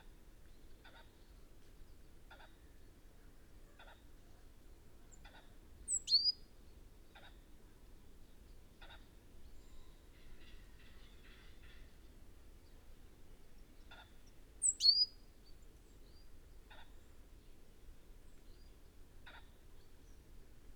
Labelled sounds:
Great Tit (Parus major)
- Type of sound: call